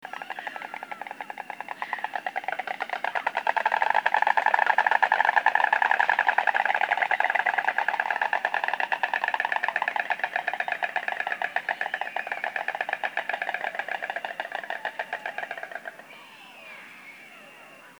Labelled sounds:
White Stork (Ciconia ciconia)
- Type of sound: bangings of beak
- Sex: male
- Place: Monroy, Cáceres, Spain
- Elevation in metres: 420
- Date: 1995-06-29